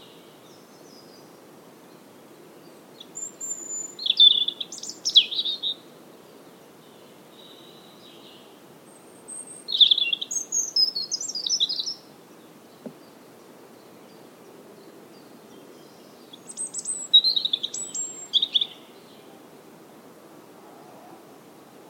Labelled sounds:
European Robin (Erithacus rubecula)
- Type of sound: song